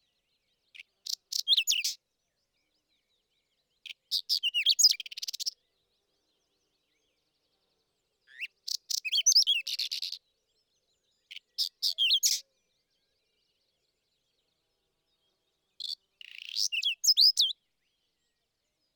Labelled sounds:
Whinchat (Saxicola rubetra)